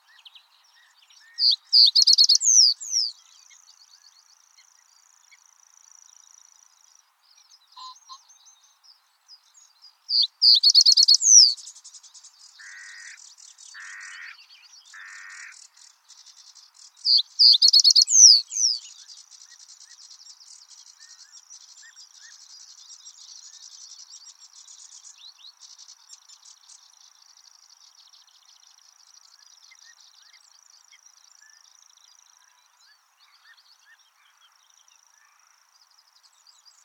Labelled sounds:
Common Reed Bunting (Emberiza schoeniclus)
- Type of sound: song